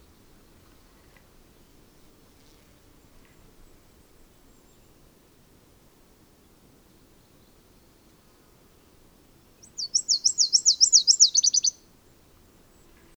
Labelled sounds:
Nashville Warbler (Leiothlypis ruficapilla)
- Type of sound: song